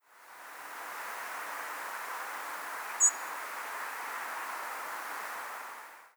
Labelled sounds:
European Robin (Erithacus rubecula)
- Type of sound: nocturnal flight call
- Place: Tartu, Tartu City, Tartu maakond, Estonia
- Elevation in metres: 70
- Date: 2019-10-17 00:30